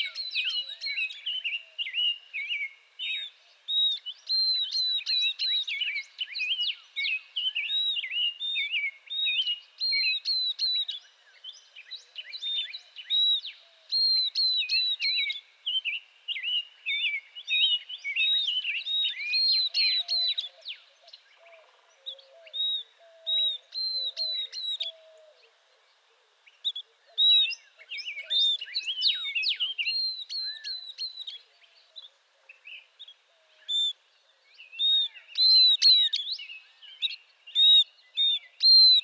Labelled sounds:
Northern Beardless Tyrannulet (Camptostoma imberbe)
- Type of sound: dawn song